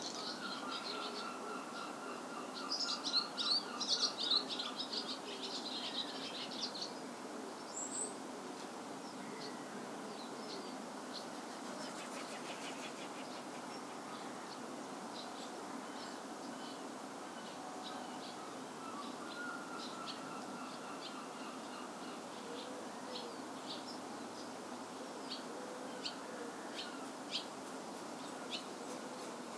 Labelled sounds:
Barn Swallow (Hirundo rustica)